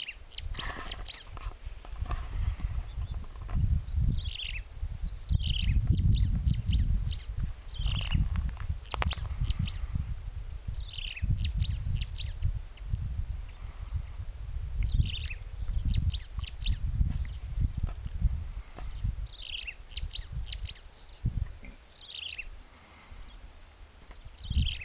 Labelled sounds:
Levaillant's Cisticola (Cisticola tinniens)
- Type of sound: call